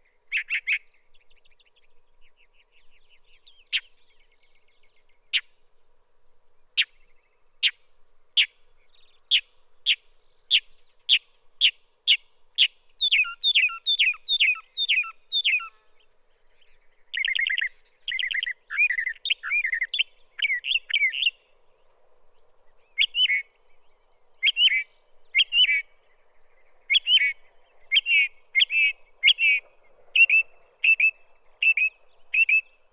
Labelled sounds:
Northern Mockingbird (Mimus polyglottos)
- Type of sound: song